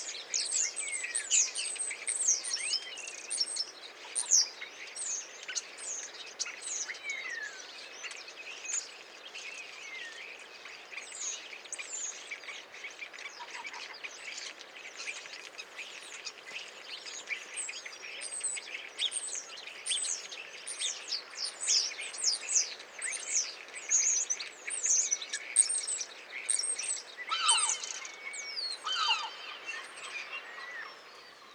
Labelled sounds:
Common Starling (Sturnus vulgaris)